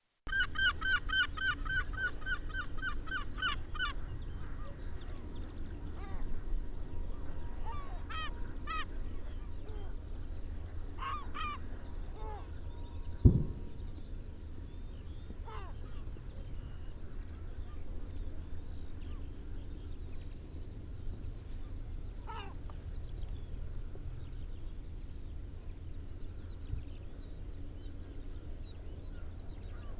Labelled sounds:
European Herring Gull (Larus argentatus)
- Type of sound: call, flight call
- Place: Ryedale District (near Helperthorpe), North Yorkshire, England, United Kingdom
- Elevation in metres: 100
- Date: 2018-04-22 06:36
- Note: Herring gull call ... not filtered ... parabolic ... background noise